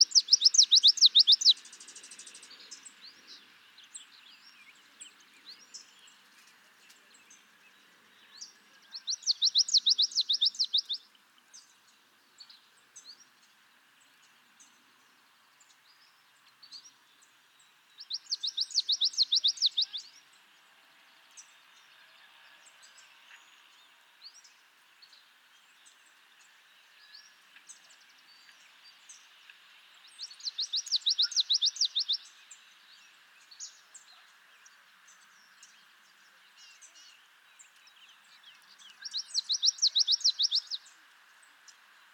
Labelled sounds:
Hooded Yellowthroat (Geothlypis nelsoni)
- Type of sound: song
- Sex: male
- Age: adult
- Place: MX Distrito federal la Loma baja, Mexico
- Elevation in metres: 2400
- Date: 2021-03-22 08:00